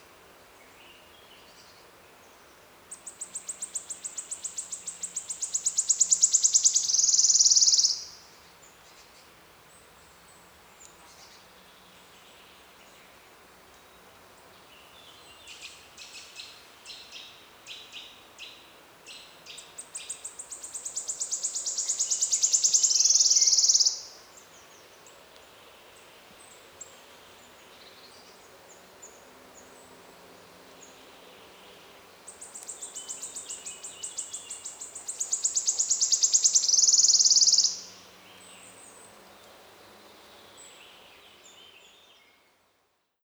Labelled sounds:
Wood Warbler (Phylloscopus sibilatrix)
- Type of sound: song